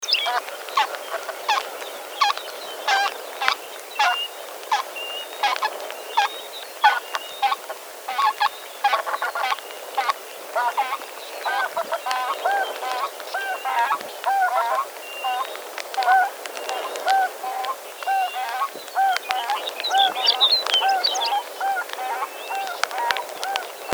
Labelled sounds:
Greater White-fronted Goose (Anser albifrons)
- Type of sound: flight call
- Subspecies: gambelli
- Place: Gaswell Road, Barrow, North Slope Borough, Alaska, United States
- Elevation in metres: 0
- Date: 2015-06-12 11:22